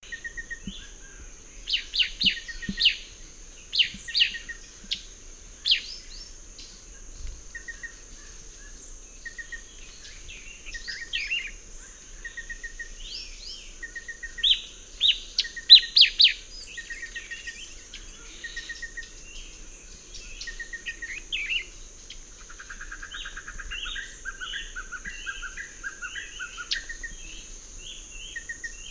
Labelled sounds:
Red-tailed Greenbul (Criniger calurus)
- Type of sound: call
- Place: Semliki National Park, Bughendera, Bundibugyo, Western Region, Uganda
- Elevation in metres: 700
- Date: 2020-03-12 12:30